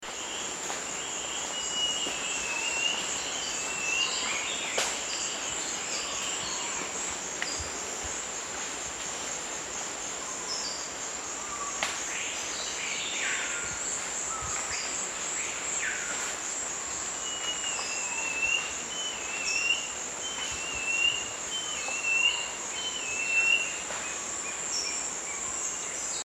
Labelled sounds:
Cinereous Mourner (Laniocera hypopyrra)
- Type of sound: song
- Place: Rio Javarí, AM. Reserva Natural Palmarí, Brazil
- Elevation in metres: 80
- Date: 2020-09-23 08:00